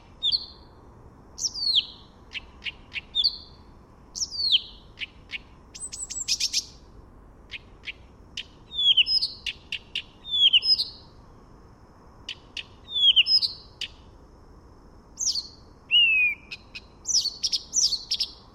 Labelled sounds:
Blyth's Reed Warbler (Acrocephalus dumetorum)
- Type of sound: song